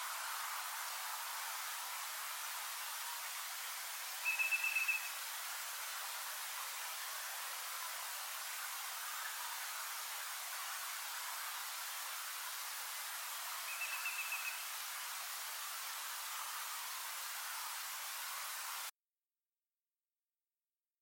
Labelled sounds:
Eurasian Whimbrel (Numenius phaeopus)
- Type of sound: flight call, nocturnal flight call
- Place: Farncombe, Surrey, England, United Kingdom
- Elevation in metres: 40
- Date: 2020-04-24 22:19